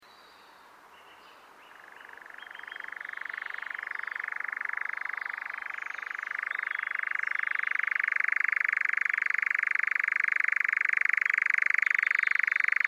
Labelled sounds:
European Nightjar (Caprimulgus europaeus)
- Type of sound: song
- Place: Esparreguera, Baix Llobregat, Catalunya, Spain
- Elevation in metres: 240
- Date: 2020-06-12 22:00